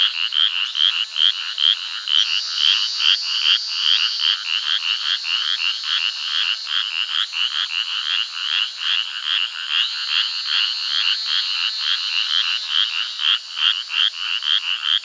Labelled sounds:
Spotted Chorus Frog (Pseudacris clarkii)
- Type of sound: advertisement call
- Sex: male
- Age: adult
- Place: Encinal, Webb County, Texas, United States
- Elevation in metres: 100
- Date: 2013-07-20 22:58